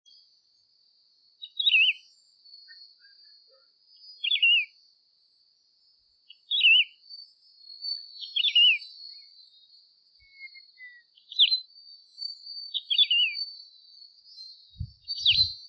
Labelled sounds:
Wedge-tailed Grass Finch (Emberizoides herbicola)
- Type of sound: song
- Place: Brasília, Altiplano leste, Distrito Federal, Brazil
- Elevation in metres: 1000
- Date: 2017-10-08 08:30